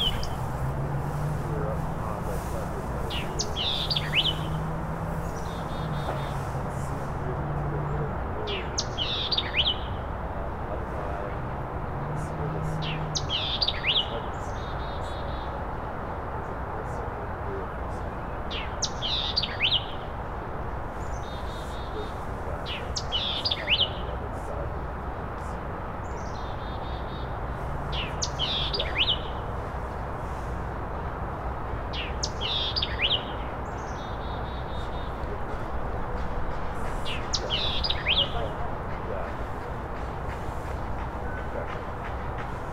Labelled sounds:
White-eyed Vireo (Vireo griseus)
- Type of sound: song